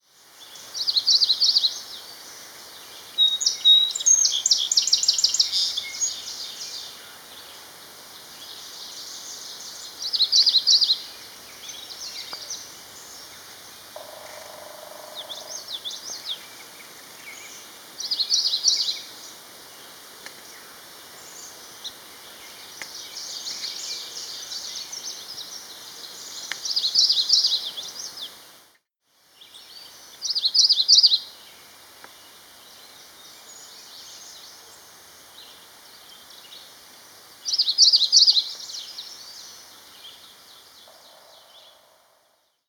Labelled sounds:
Magnolia Warbler (Setophaga magnolia)
- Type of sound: aberrant, song
- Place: SGL 236, Herrick Township (near Union Dale), Susquehanna County, Pennsylvania, United States
- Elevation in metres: 600
- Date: 2023-05-21 07:36